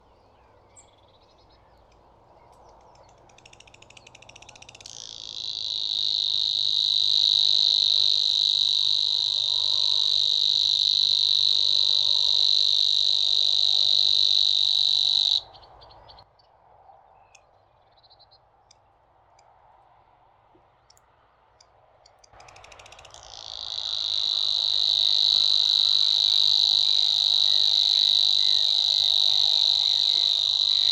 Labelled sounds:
Savi's Warbler (Locustella luscinioides)
- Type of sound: song
- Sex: male
- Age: adult
- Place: Hjälstaviken, Sweden
- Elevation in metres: 0
- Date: 2022-06-15 19:00
- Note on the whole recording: Singing from top of reed